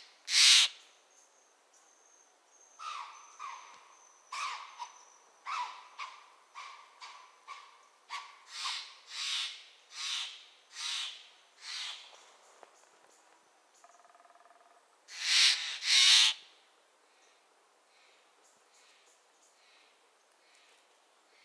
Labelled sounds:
Steller's Jay (Cyanocitta stelleri)
- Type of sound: call